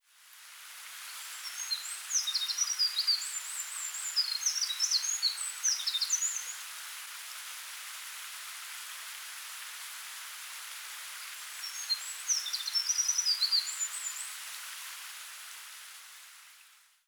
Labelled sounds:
Eurasian Wren (Troglodytes troglodytes)
- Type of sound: song
- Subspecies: fumigatus
- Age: adult
- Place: Yacho-no-mori, Karuizawa, Nagano Prefecture, Japan
- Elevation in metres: 1000
- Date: 2018-03-18 09:30